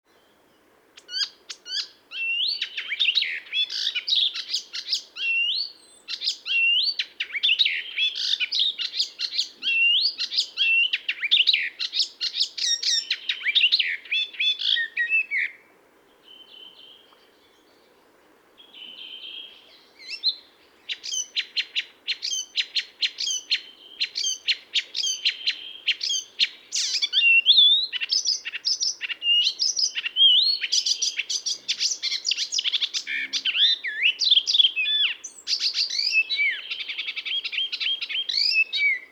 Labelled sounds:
Icterine Warbler (Hippolais icterina)
- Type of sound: song
- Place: Kråks skjutfält, Karlsborg, Västergötland, Sweden
- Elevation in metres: 100
- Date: 2014-06-18 22:04